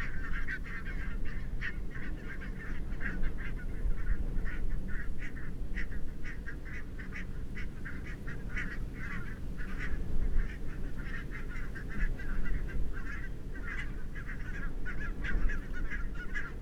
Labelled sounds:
Barnacle Goose (Branta leucopsis)